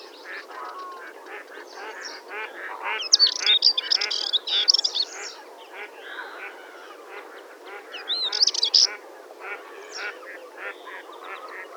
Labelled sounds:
Spectacled Warbler (Curruca conspicillata)